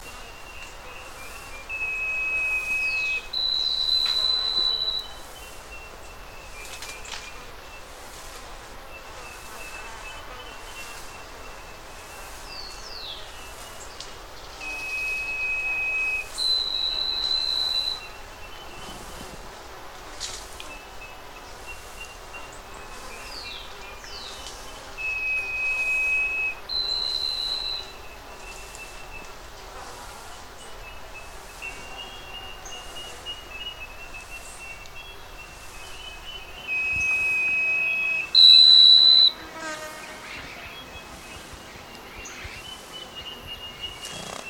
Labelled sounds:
Paramo Seedeater (Catamenia homochroa)
- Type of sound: song
- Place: Santa Marta Lorenzo road, Magdalena, Colombia
- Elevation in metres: 500
- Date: 1994-01-03 09:00
- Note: ID certainty 100%. (Archiv. tape 24 side B track 1 seq. A)